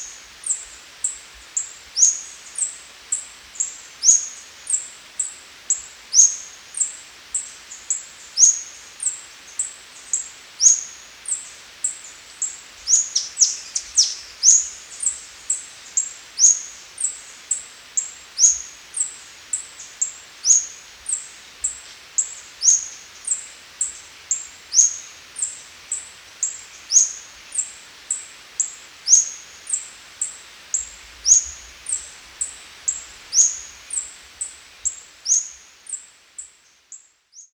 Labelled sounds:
Lazuline Sabrewing (Campylopterus falcatus)
- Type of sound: song